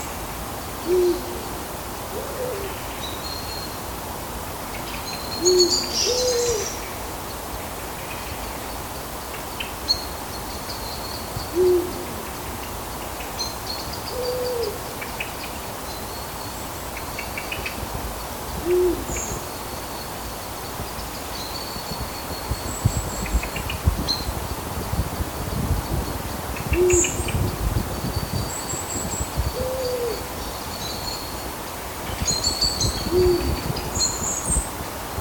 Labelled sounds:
Eurasian Eagle-Owl (Bubo bubo)
- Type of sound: song